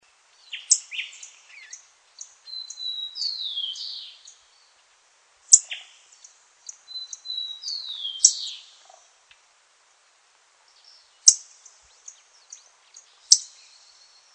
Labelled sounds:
Black-hooded Sierra Finch (Phrygilus atriceps)
- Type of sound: call
- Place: Sama, Corqui, Tarija, Bolivia
- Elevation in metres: 3300
- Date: 2005-02-02 7:04